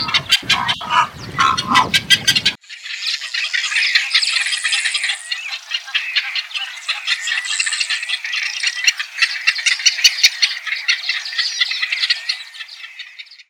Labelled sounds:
Black-headed Heron (Ardea melanocephala)
- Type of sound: call
- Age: adult
- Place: JB Marks Local Municipality, Southern DC, North West, South Africa
- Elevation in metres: 1300
- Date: 2020-10-09 06:30
- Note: Breeding in Heronry in Willow Tree in centre of farm dam